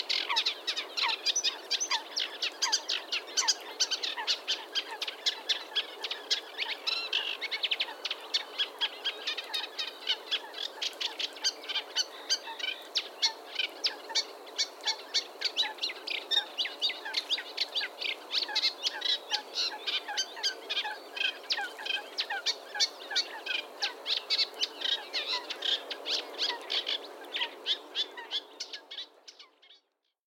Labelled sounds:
Eurasian Reed Warbler (Acrocephalus scirpaceus)
- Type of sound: song